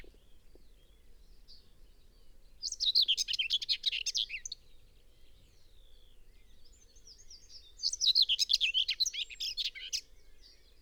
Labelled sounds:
Common Whitethroat (Curruca communis)
- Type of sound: song
- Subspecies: communis
- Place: Ryedale District (near West Lutton), North Yorkshire, England, United Kingdom
- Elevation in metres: 120
- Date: 2023-05-20 06:37